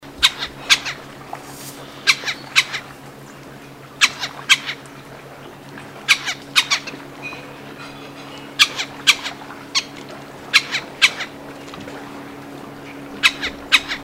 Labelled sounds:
Velasquez's Woodpecker (Melanerpes santacruzi)
- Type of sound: call, drumming
- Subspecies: santacruzi
- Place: La Laguna Lodge, Lake Atitlan, Guatemala
- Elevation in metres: 1600
- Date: 2013-03-07 11:30
- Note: Two birds foraging at the edge of the lake